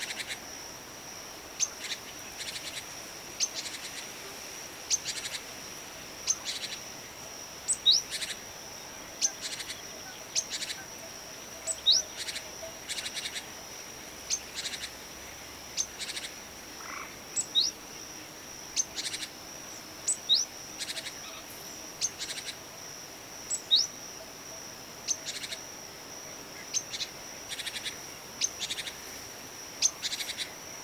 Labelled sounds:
Great Tit (Parus major)
- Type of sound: song